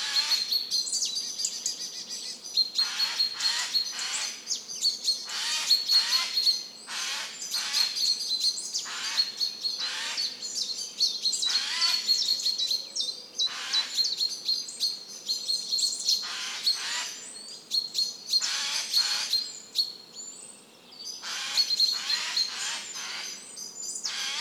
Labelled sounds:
Eurasian Jay (Garrulus glandarius)
- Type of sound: alarm call